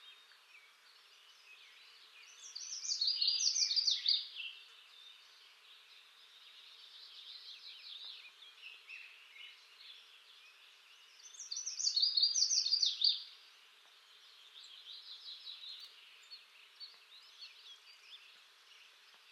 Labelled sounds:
Red-faced Warbler (Cardellina rubrifrons)
- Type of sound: song